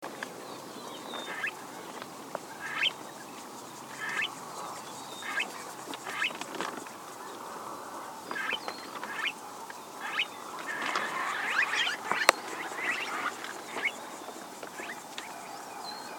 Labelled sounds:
Wattled Starling (Creatophora cinerea)
- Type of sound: call
- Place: Benfontijn Gamereserve, Lejweleputswa, Free State, South Africa
- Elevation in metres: 1200
- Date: 2013-01-11
- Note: group